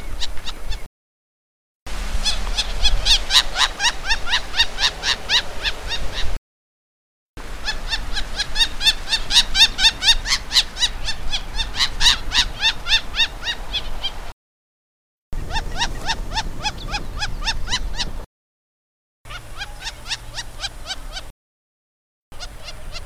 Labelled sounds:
Wattled Jacana (Jacana jacana)
- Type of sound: call